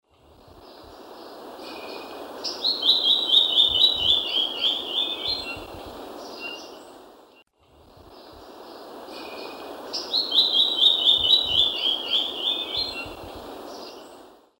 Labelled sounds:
Grey-throated Leaftosser (Sclerurus albigularis)
- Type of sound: song
- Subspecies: zamorae
- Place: Morona-Santiago: w-slope Cord. de Cutucú, Ecuador
- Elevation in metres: 1250
- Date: 2002-08-14 06:10